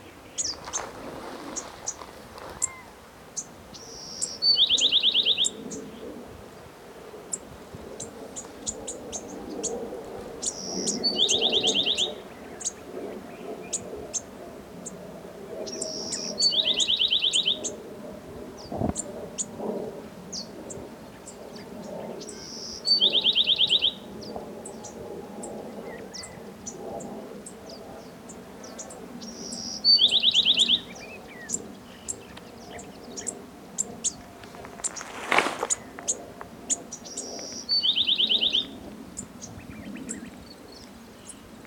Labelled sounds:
Bewick's Wren (Thryomanes bewickii)
- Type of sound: call